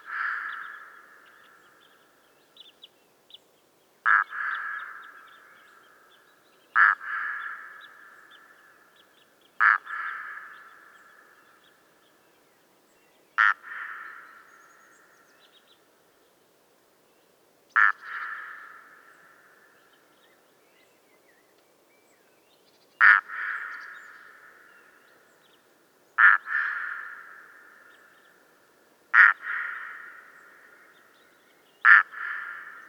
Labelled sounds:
Red-throated Loon (Gavia stellata)
- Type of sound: alarm call